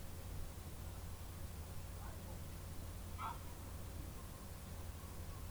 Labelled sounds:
Little Egret (Egretta garzetta)
- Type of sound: nocturnal flight call
- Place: Great Britain (near Ulverston), Cumbria, England, United Kingdom
- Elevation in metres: 20
- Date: 2020-05-27 01:21